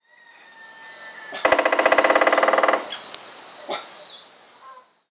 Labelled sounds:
Lineated Woodpecker (Dryocopus lineatus)
- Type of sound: drumming
- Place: Savegre, Puntarenas, Costa Rica
- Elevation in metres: 20
- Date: 2015-09-21 14:30